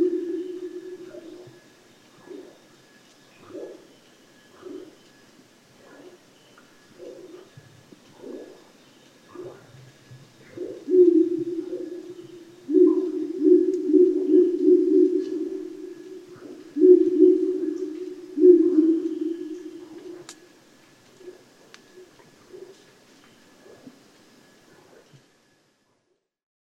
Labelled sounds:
Vermiculated Fishing Owl (Scotopelia bouvieri)
- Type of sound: song